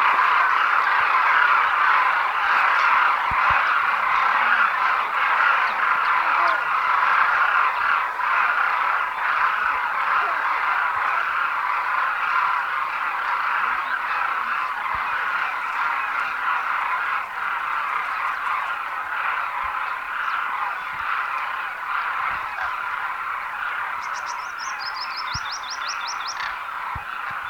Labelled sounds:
Demoiselle Crane (Grus virgo)
- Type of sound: call